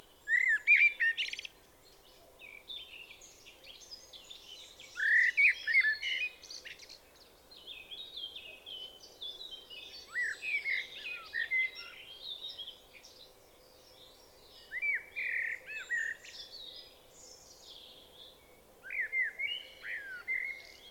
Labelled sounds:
Common Blackbird (Turdus merula)
- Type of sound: song
- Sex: male
- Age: adult
- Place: Bernissart, Hainaut, Wallonie, Belgium
- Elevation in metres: 30
- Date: 2020-05-03 20:00
- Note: A bit wind noise in the leaves. HP Filter 750Hz, -6dB. Telinga Pro5 + MixPre 3